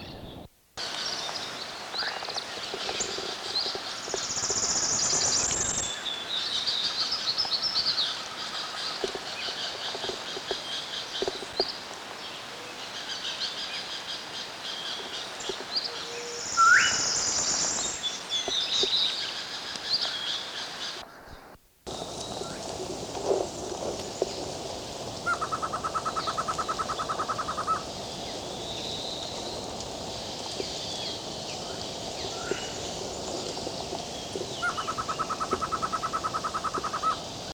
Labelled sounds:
Collared Antshrike (Thamnophilus bernardi)
- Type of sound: song